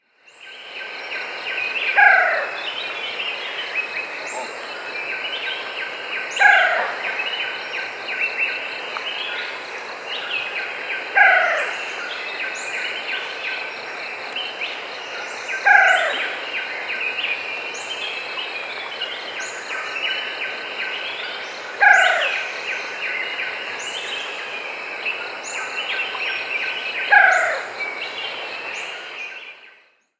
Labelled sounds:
Malayan Banded Pitta (Hydrornis irena)
- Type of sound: call
- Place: Sri Phang Nga National Park, Khura Buri, Chang Wat Phang-nga, Thailand
- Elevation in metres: 70
- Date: 2016-04-14 06:30